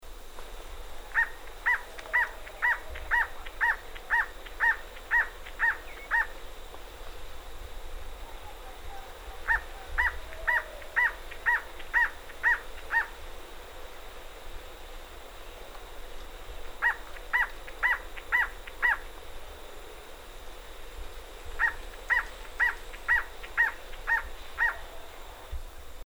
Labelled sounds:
Rio Branco Antbird (Cercomacra carbonaria)
- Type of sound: song
- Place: Boa Vista - Roraima state, Brazil
- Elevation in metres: 80
- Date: 2017-01-26 16:30